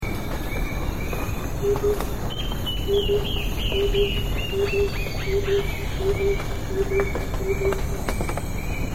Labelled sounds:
Gilded Barbet (Capito auratus)
- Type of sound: song
- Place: Km 6 on road to Warnes, Riberalta, Beni, Bolivia
- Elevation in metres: 135
- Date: 1994-03-29 6:30